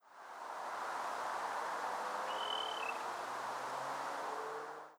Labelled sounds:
Water Rail (Rallus aquaticus)
- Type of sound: nocturnal flight call
- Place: Tartu, Tartu City, Tartu maakond, Estonia
- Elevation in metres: 70
- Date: 2022-04-11 22:30